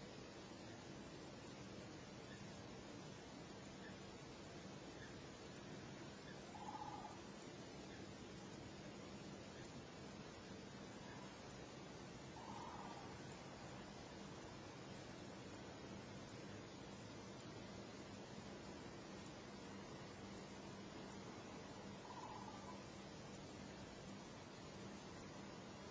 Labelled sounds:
Common Crane (Grus grus)
- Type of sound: nocturnal flight call